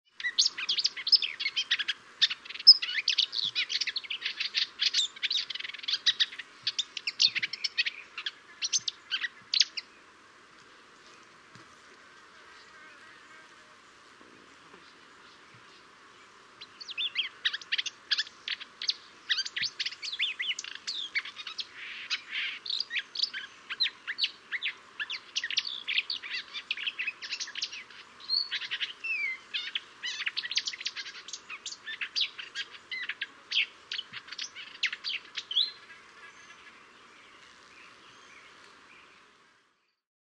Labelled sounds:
Marsh Warbler (Acrocephalus palustris)
- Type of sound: song
- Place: Zaagkuildrift road to Kgomo-Kgomo, Gauteng, South Africa
- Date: 2013-02-02 12:00